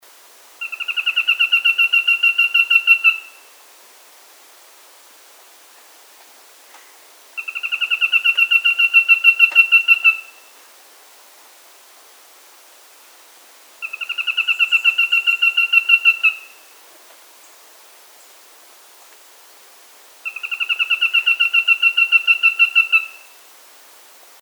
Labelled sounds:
Narino Tapaculo (Scytalopus vicinior)
- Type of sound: song
- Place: Tandayapa Bird Lodge, Tandayapa Valley, Pichincha, Ecuador
- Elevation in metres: 1860
- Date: 2000-12-08 17:00